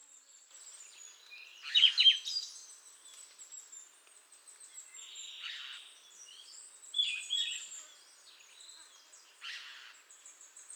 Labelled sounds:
Yellow-rumped Flycatcher (Ficedula zanthopygia)
- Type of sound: song
- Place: Arkhara, Amurskaya oblast', Russian Federation
- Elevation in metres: 220
- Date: 2010-06-18 08:30
- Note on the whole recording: Deciduous broadleaf woodland with light understorey. Normalised, 12dB HP 1kHz